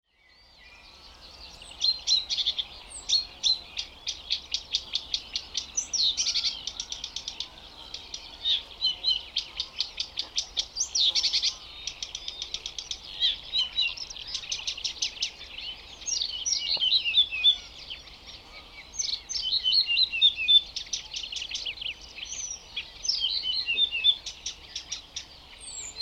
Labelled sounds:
Blyth's Reed Warbler (Acrocephalus dumetorum)
- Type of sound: song
- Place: Ottenby, Öland, Sweden
- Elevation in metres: 0
- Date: 2023-06-07 07:30
- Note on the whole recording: Newly arrived migrant, song appears to be not yet fully chrystallized